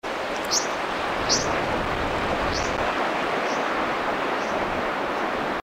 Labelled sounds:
Brown Dipper (Cinclus pallasii)
- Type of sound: call
- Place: Jakar, Bumthang, Bhutan
- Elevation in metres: 2600
- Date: 2012-11-15 13:30
- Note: From a bird that landed in front of me on a rock in the river. When it realized I was standing in the bushes next to the river it took off. This was heavily filtered trying to get out the river sound